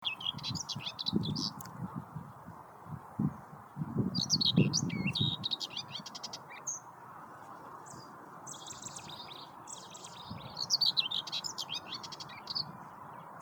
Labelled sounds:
Common Whitethroat (Curruca communis)
- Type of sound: song
- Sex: male
- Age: adult
- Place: RSPB Rainham Marshes, Purfleet, Thurrock, England, United Kingdom
- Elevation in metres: 0
- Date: 2022-04-14 11:58